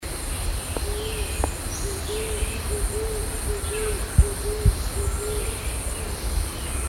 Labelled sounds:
Claret-breasted Fruit Dove (Ptilinopus viridis)
- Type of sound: song
- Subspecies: lewisii
- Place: Mt Austen, Guadalcanal, Solomon Islands
- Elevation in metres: 360
- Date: 2006-11-19 08:30
- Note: Tape ref. A 670